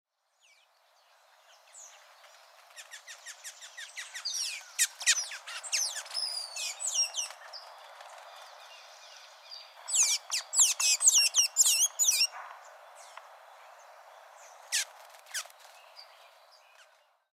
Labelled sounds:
Blue-grey Tanager (Thraupis episcopus)
- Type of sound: call
- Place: SFF Otun-Quimbaya, Risaralda, Colombia
- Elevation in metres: 1880
- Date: 2014-02-12 09:30